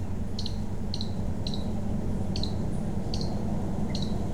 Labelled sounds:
White-throated Treerunner (Pygarrhichas albogularis)
- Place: Estancilla, Valdivia, Chile
- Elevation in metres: 10
- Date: 2024-01-22 20:30